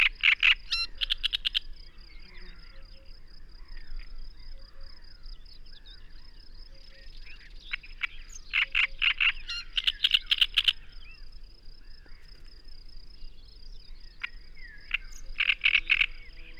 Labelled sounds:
Great Reed Warbler (Acrocephalus arundinaceus)
- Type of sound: song
- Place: Gmina Michałowo, białostocki, Podlaskie Voivodeship, Poland
- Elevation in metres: 140
- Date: 2014-05-14 10:46